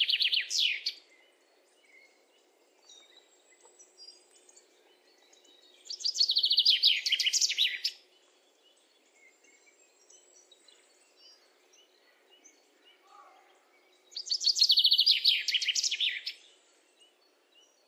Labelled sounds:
Common Chaffinch (Fringilla coelebs)
- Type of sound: song